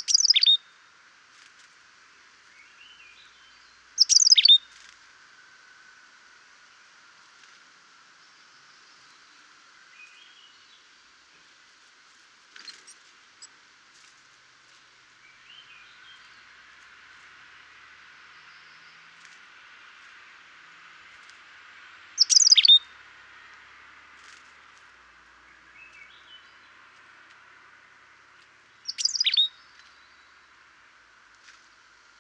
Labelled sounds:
Boreal Chickadee (Poecile hudsonicus)
- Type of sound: song
- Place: Denali entrance trails, Denali, Alaska, United States
- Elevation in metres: 550
- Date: 2016-06-06 16:30